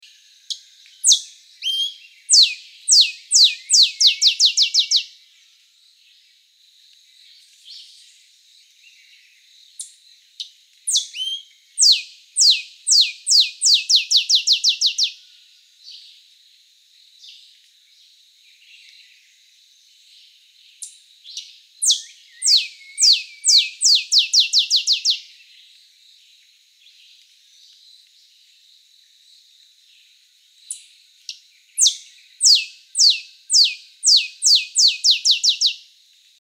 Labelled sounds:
Olive Sparrow (Arremonops rufivirgatus)
- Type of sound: song
- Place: Santa Rosa National Park, Costa Rica
- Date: 2006-05-01